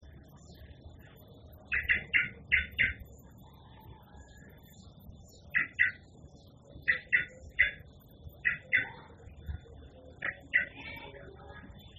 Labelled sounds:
Yellow-vented Bulbul (Pycnonotus goiavier)
- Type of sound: call
- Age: adult
- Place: Kecamatan Bogor Barat (near Bogor), Kota Bogor, Jawa Barat, Indonesia
- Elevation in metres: 190
- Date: 2020-12-22 10:00
- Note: Around settlement and cultivation area